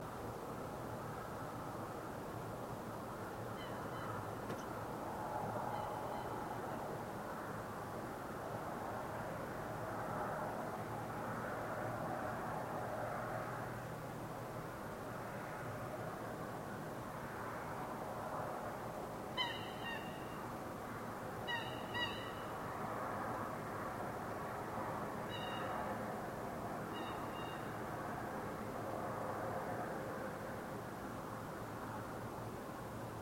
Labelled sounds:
Eurasian Coot (Fulica atra)
- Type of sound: call, nocturnal flight call
- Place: Driel, Overbetuwe, Gelderland, Netherlands
- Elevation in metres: 10
- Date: 2017-03-04 01:00